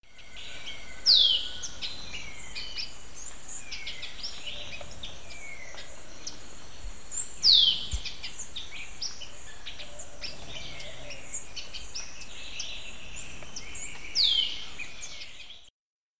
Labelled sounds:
Fulvous Shrike-Tanager (Lanio fulvus)
- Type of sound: call
- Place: BDFFP, Amazonas state, Brazil
- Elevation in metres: 110